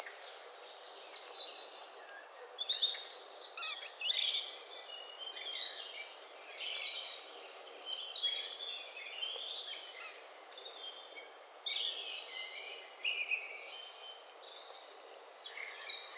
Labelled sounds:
Common Firecrest (Regulus ignicapilla)
- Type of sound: song, subsong
- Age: adult
- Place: La Bruyère (near Feuguerolles-Bully), Calvados, Normandy, France
- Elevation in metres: 10
- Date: 2024-02-01 17:26